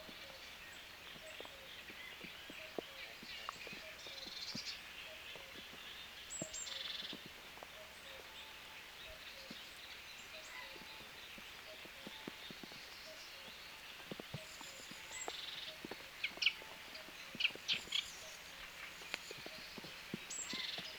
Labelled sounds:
Eurasian Reed Warbler (Acrocephalus scirpaceus)
- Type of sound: song